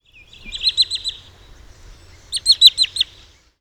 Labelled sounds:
Wood Sandpiper (Tringa glareola)
- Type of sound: flight call
- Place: Järpen, Åre Municipality, Jämtlands län, Sweden
- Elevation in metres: 320
- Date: 2015-05-17 16:30